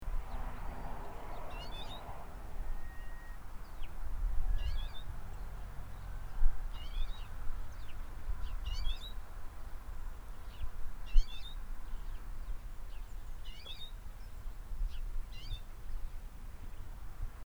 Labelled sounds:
Arctic Redpoll (Acanthis hornemanni)
- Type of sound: call
- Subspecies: hornemanni
- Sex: male
- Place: Voe, Shetland Islands, Scotland, United Kingdom
- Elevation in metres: 30
- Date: 2021-04-14 13:00
- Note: Series of higher-pitched calls from presumed male perched in sycamore